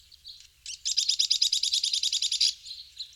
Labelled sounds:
Ladder-backed Woodpecker (Dryobates scalaris)
- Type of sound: call
- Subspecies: sinaloensis
- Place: Ahome, Sinaloa, Mexico
- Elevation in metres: 50
- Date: 2020-03-14 08:00
- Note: wildtronics mono amplified , DR05 tascam audacity normalized -10 db. aufilter